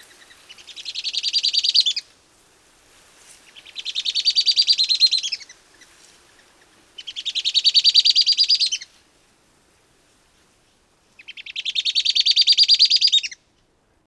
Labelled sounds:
Black-throated Thistletail (Asthenes harterti)
- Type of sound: song